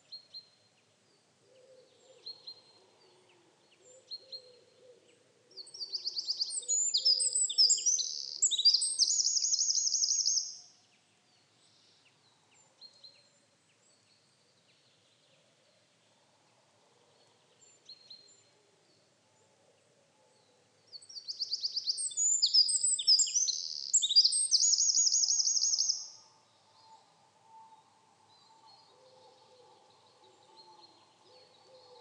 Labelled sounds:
Eurasian Wren (Troglodytes troglodytes)
- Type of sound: song